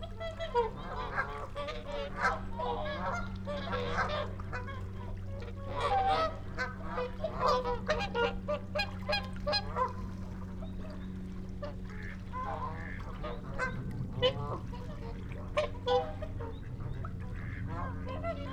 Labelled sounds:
Whooper Swan (Cygnus cygnus)